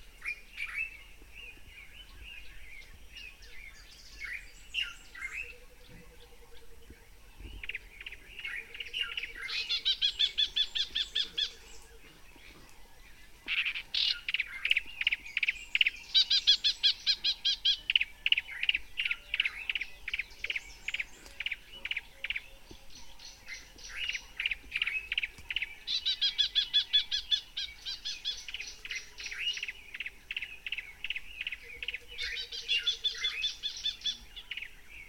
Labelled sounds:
Yellow-breasted Apalis (Apalis flavida)
- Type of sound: song